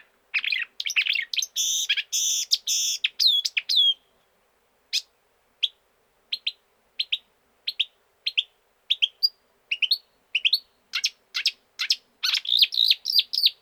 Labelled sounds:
Marsh Warbler (Acrocephalus palustris)
- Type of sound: song